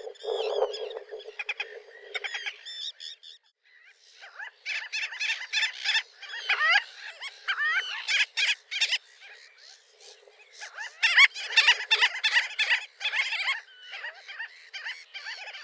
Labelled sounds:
Gull-billed Tern (Gelochelidon nilotica)